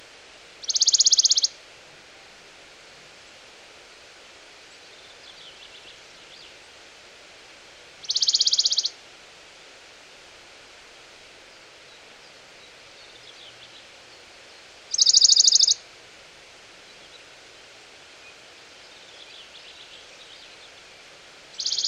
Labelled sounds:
Western Bonelli's Warbler (Phylloscopus bonelli)
- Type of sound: song
- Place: Bavaria (near Bayrischzell), Oberbayern, Bayern, Germany
- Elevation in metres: 850
- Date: 2019-05-27 07:00